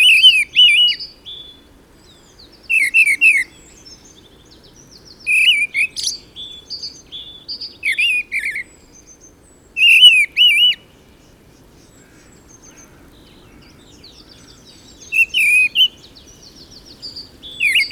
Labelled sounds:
Mistle Thrush (Turdus viscivorus)
- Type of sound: song